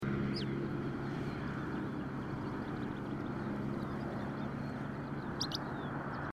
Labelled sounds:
Rufous-capped Lark (Calandrella eremica)
- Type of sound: call
- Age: adult
- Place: Al Habala, Ohd Rofida, Aseer Province, Saudi Arabia
- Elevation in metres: 2400
- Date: 2022-08-17 16:00